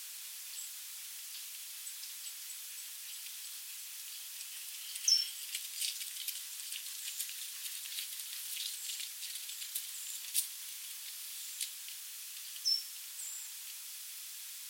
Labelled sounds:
Short-toed Treecreeper (Certhia brachydactyla)
- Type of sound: call